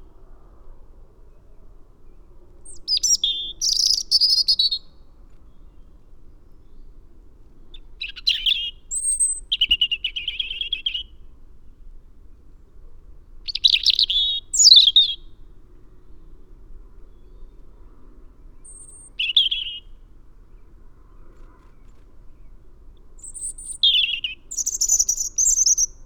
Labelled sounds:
European Robin (Erithacus rubecula)
- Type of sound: song